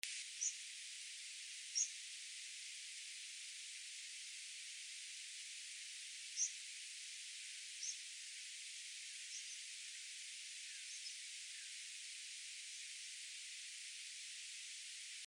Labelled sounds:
Meadow Pipit (Anthus pratensis)
- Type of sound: call
- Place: Augsburg, Siebenbrunn, wagu.wis, Germany
- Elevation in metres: 500
- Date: 2017-01-30 10:30
- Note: at the edge of mixed forest at a large meadow (mainly agriculturally unused) - sound was trapped -- "sessi3" "bus2in"